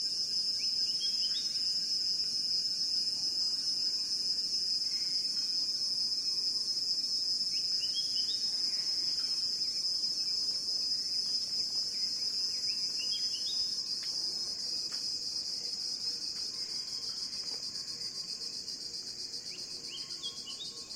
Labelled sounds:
Little Grey Greenbul (Eurillas gracilis)
- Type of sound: song
- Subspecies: extrema
- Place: Parc National du Banco, Ivory Coast
- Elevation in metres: 30
- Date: 2016-11-19 08:00